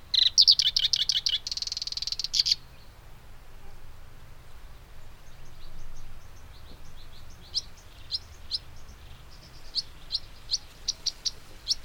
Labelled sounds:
Black-browed Reed Warbler (Acrocephalus bistrigiceps)
- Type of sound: song